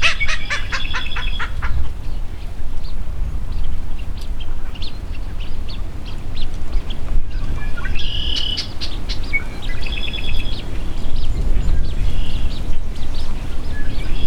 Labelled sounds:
Blue-winged Teal (Spatula discors)
- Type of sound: call